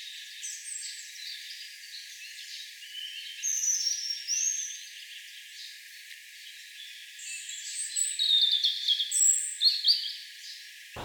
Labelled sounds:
European Robin (Erithacus rubecula)
- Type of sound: song